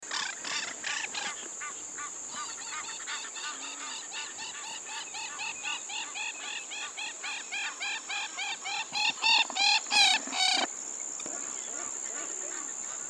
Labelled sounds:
African Jacana (Actophilornis africanus)
- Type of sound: call
- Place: Lake Manyara National Park, road loop to lake, Babati, Arusha, Tanzania
- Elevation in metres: 950
- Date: 2017-10-31 07:37